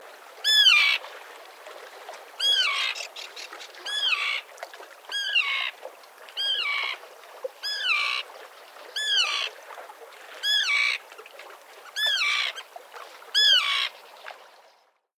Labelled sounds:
Common Tern (Sterna hirundo)
- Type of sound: flight call
- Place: Chablais de Cudrefin, VD, Switzerland
- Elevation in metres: 420
- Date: 2017-08-06 19:00